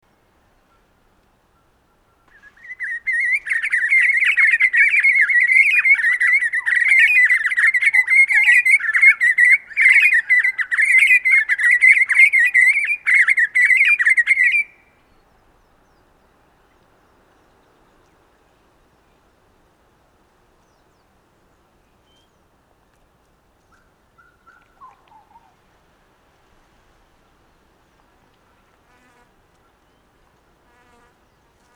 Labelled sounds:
Striped Honeyeater (Plectorhyncha lanceolata)
- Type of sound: song
- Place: Eulo Bore, Queensland, Australia
- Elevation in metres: 190
- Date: 2016-01-07 09:00
- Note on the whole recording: songs from one of a pair at mid-height in tall, fairly open mulga